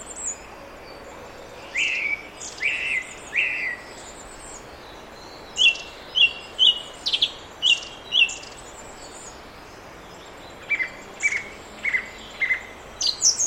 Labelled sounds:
Song Thrush (Turdus philomelos)
- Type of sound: song